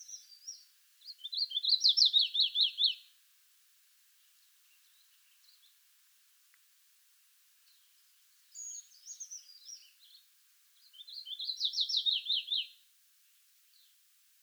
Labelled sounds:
Painted Whitestart (Myioborus pictus)
- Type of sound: song